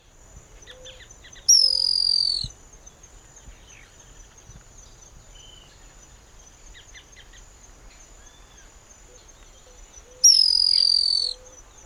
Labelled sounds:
Plain Inezia (Inezia inornata)
- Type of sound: song
- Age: adult
- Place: Miranda, Mato Grosso do Sul, Brazil
- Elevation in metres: 130
- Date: 2019-03-21 09:05